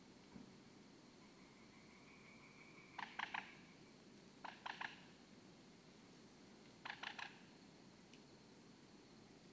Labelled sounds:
Common Moorhen (Gallinula chloropus)
- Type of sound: nocturnal flight call
- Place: Jullouville, Manche, Normandie, France
- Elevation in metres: 110
- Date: 2023-05-14 01:00